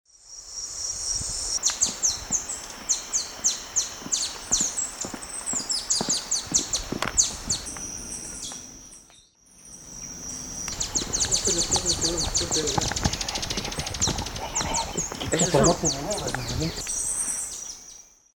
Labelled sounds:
Fiery Topaz (Topaza pyra)
- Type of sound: call
- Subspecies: amaruni
- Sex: male
- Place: Napo: Guaponi (Gareno) Lodge', 76 road km E of Puerto Napo, right bank of Río Napo, Ecuador
- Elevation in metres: 480